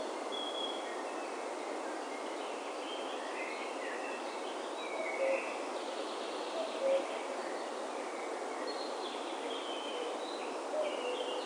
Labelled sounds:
Common Cuckoo (Cuculus canorus)
- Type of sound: song